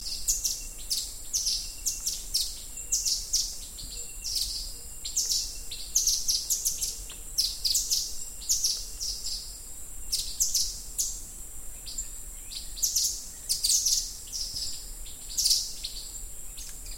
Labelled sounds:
Spotted Greenbul (Ixonotus guttatus)
- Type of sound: call
- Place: Parc National de la Forêt de Taï, Ivory Coast
- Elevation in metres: 130
- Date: 2017-01-18 11:00
- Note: Calls from a group of about 15 birds. Thanks to James bradley for correcting the ID